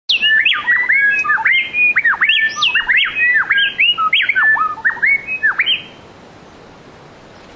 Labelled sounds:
Whiskered Wren (Pheugopedius mystacalis)
- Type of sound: song
- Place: Macanal, Boyaca, Colombia
- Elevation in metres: 1900
- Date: 2014-03-14 09:30